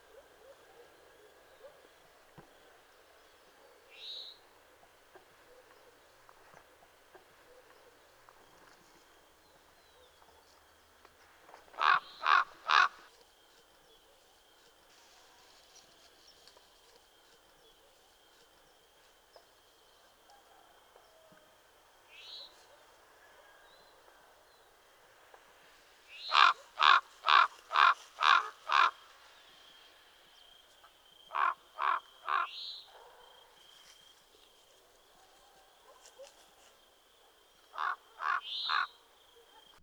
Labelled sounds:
Northern Raven (Corvus corax)
- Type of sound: flight call